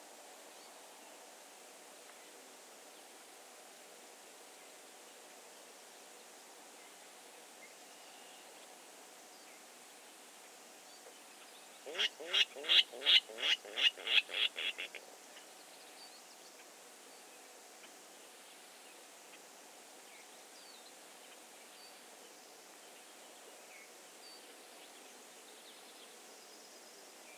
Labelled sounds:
Virginia Rail (Rallus limicola)
- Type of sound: call